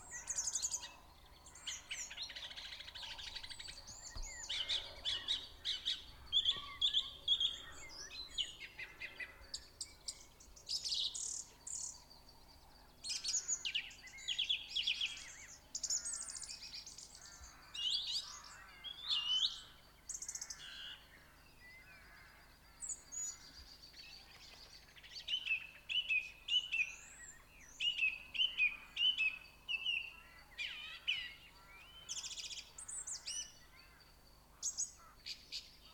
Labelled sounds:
Song Thrush (Turdus philomelos)